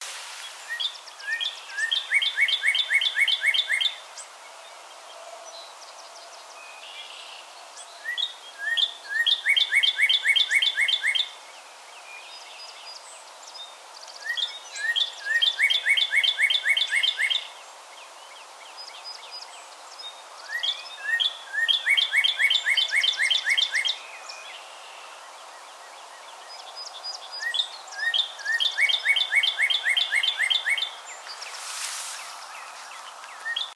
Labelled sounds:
Northern Cardinal (Cardinalis cardinalis)
- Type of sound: song
- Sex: male
- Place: Chain-O-Lakes State Park, Lake County, Illinois, United States
- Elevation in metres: 240
- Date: 2018-04-08 07:45
- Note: iPhone 6 recording in parking lot